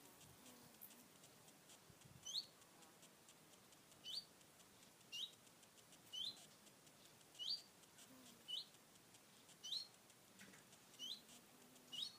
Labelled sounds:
Willow Warbler (Phylloscopus trochilus)
- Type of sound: call